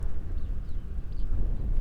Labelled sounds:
Oriental Skylark (Alauda gulgula)
- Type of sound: flight call
- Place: Wamm Farms, Dibba Al Fujairah, Fujairah, United Arab Emirates
- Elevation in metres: 20
- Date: 2022-10-08 10:00